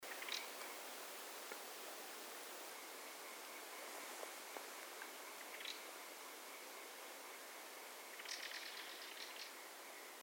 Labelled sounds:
Yemen Thrush (Turdus menachensis)
- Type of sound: call
- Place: Tanomah, Aseer Province, Saudi Arabia
- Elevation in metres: 2300
- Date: 2014-01-24 18:30
- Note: Bird going to roost at dusk